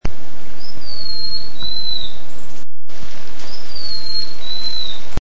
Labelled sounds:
Buff-breasted Mountain Tanager (Dubusia taeniata)
- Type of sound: song
- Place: Cajanuma, Podocarpus NP, Ecuador
- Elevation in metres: 2800